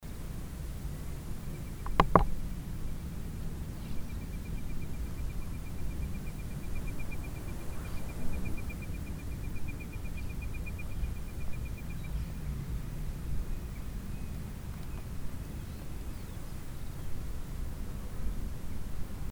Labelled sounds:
Darwin's Nothura (Nothura darwinii)
- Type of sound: song
- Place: Estancia La Malvina, Santa Rosa, Capital, La Pampa, Argentina
- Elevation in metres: 130
- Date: 2011-11-12 14:30